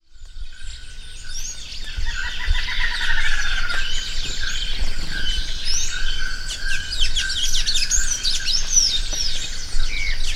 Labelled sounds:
Chestnut-backed Antshrike (Thamnophilus palliatus)
- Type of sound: song
- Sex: male
- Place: Proximidades do Rio Mambucaba, Brazil
- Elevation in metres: 20
- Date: 2016-09-17 07:21
- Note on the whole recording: A couple foraging at shrubs nearby Atlantic Forest remnants